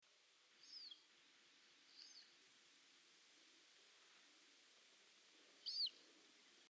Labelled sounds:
Eastern Marsh Harrier (Circus spilonotus)
- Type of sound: call, flight call
- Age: adult, juvenile
- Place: Hengsha Island, Shanghai, Chongming, China
- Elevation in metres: 0
- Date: 2023-10-24 14:50
- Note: 1st win